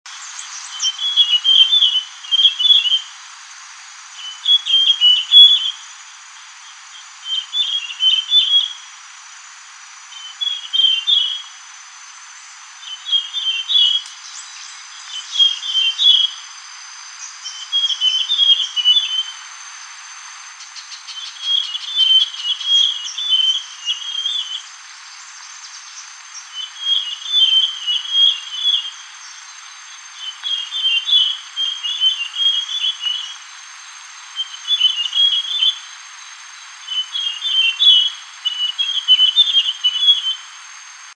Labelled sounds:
Archer's Ground Robin (Cossypha archeri)
- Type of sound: song
- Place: Mubwindi trail, Ruhija, Bwindi Impenetrable Forest, Uganda
- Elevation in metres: 2200
- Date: 2012-09-08 12:00